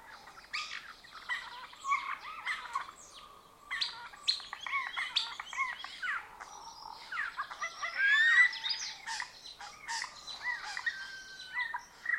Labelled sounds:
Common Starling (Sturnus vulgaris)
- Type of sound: song